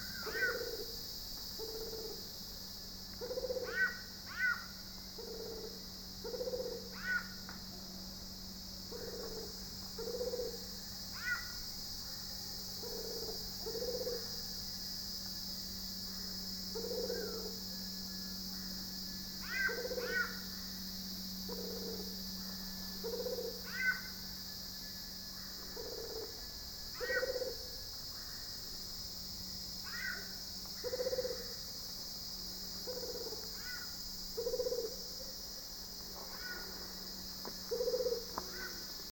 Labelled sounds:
Rufous-capped Motmot (Baryphthengus ruficapillus)
- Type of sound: song